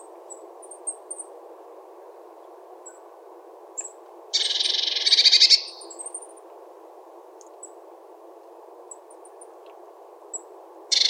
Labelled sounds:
Eurasian Blue Tit (Cyanistes caeruleus)
- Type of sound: alarm call